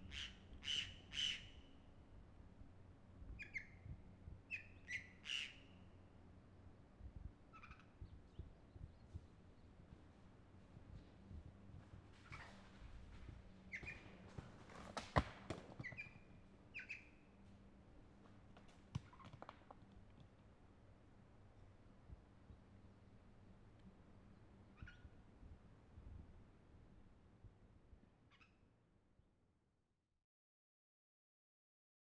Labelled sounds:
White-throated Magpie-Jay (Calocitta formosa)